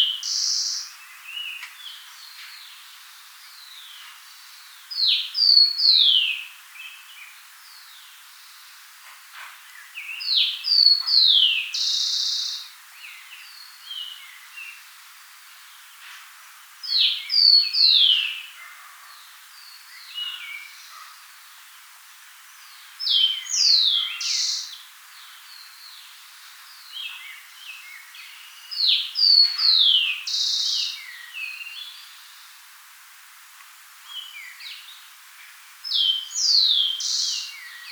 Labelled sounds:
Rufous-collared Sparrow (Zonotrichia capensis)
- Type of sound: song